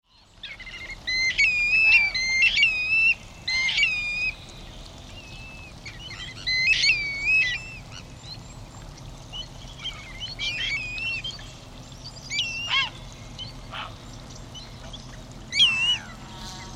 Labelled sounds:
Grey Plover (Pluvialis squatarola)
- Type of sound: alarm call, call, flight call
- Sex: female, male
- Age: adult, juvenile
- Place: Touza das Aceñas, O Carreirón, Arousa, Pontevedra, Galicia, Spain
- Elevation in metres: 0
- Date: 2022-10-01 14:30